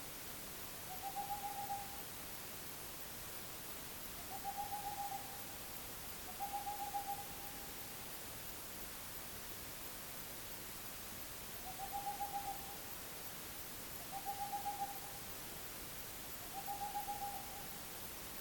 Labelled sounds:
Boreal Owl (Aegolius funereus)